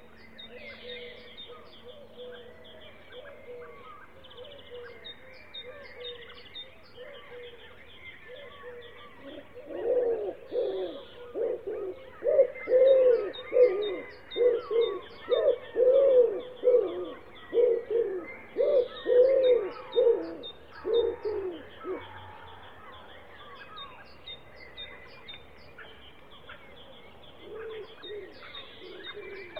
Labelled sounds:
Common Wood Pigeon (Columba palumbus)
- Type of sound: song